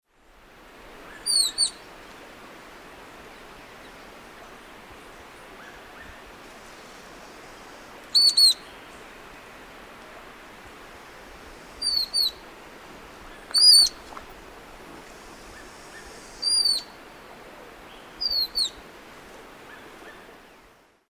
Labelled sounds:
Streak-headed Antbird (Drymophila striaticeps)
- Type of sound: call
- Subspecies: striaticeps
- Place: Napo: 'Cabañas San Isidro', 1-2 km SW Cosanga, Ecuador
- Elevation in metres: 2050